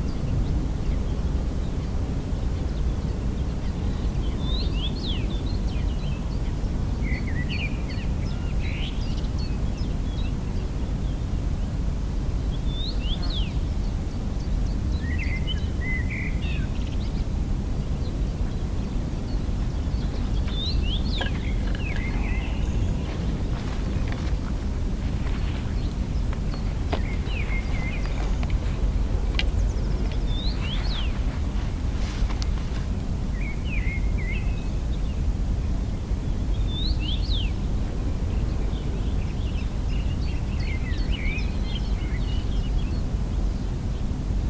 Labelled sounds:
Common Rosefinch (Carpodacus erythrinus)
- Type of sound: song